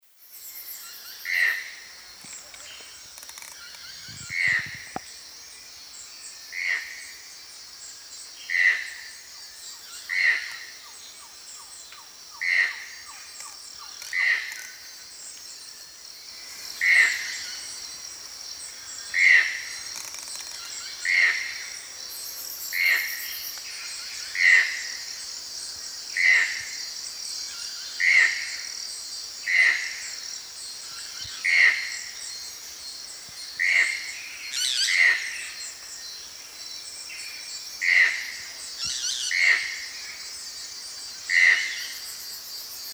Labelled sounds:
Channel-billed Toucan (Ramphastos vitellinus)
- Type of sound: song
- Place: Ubatuba, SP. Prumirim, Brazil
- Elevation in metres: 140
- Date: 1994-12-31 07:00